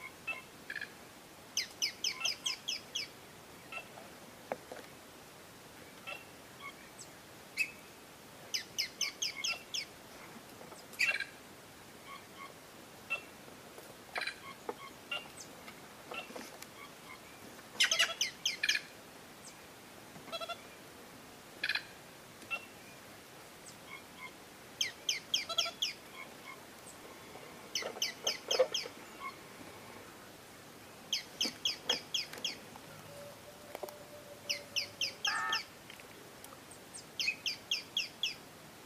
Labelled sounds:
Pearly-vented Tody-Tyrant (Hemitriccus margaritaceiventer)
- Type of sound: call
- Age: adult
- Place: Fazenda São Miguel, Itajá, Goiás, Brazil
- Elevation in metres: 550
- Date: 2024-01-18 17:30
- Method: in the hand